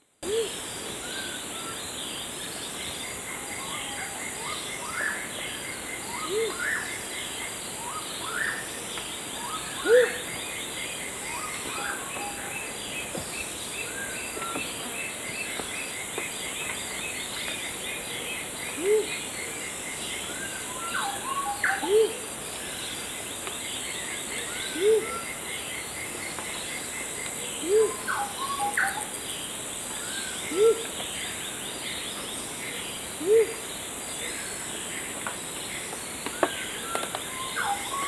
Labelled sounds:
Large-headed Flatbill (Ramphotrigon megacephalum)
- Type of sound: song
- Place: La Dorada, Caldas, Colombia
- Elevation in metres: 170
- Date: 2023-07-05 05:40